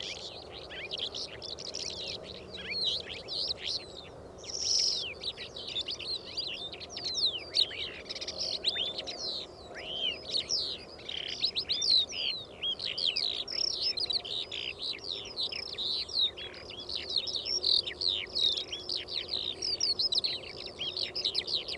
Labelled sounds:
Calandra Lark (Melanocorypha calandra)